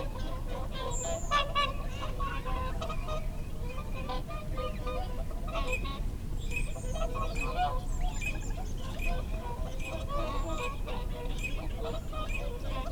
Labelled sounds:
Whooper Swan (Cygnus cygnus)